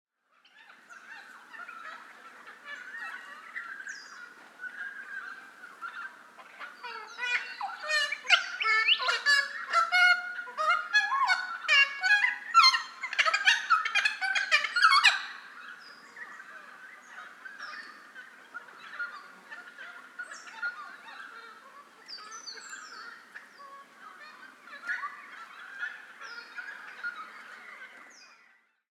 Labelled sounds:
Noisy Friarbird (Philemon corniculatus)
- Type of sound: song
- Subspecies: monachus
- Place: Gilgai Wetland, Pilliga, New South Wales, Australia
- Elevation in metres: 220
- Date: 2020-06-28 08:30